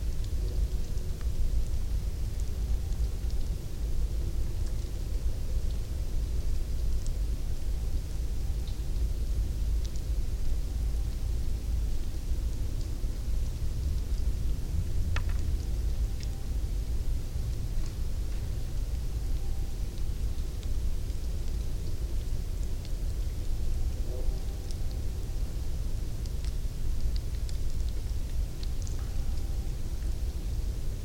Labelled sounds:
Ural Owl (Strix uralensis)
- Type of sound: song